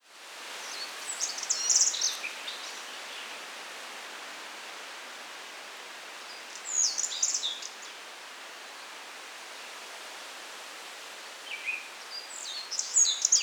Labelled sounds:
Reunion Stonechat (Saxicola tectes)
- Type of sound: song
- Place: Saint-Philippe, Saint Pierre, France
- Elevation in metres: 70
- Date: 2017-09-27 11:10